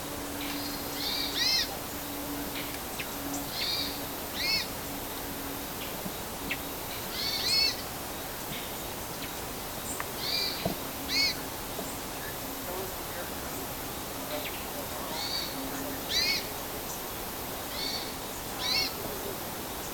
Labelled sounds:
Hermit Thrush (Catharus guttatus)
- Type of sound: call